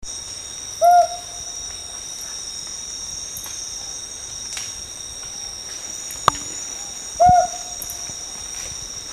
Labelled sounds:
Pemba Scops Owl (Otus pembaensis)
- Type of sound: call
- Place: Ngezi Forest, Pemba, Tanzania
- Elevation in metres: 0
- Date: 2011-07-29 22:00